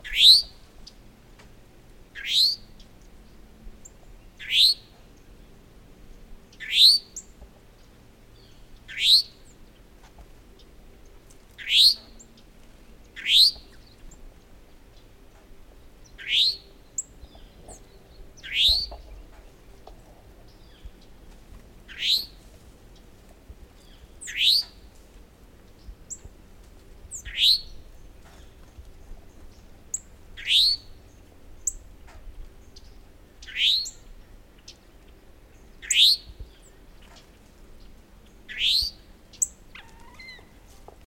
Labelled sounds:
Eastern Towhee (Pipilo erythrophthalmus)
- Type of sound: call
- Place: Eufaula, Barbour County, Alabama, United States
- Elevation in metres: 60
- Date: 2015-11-23 09:30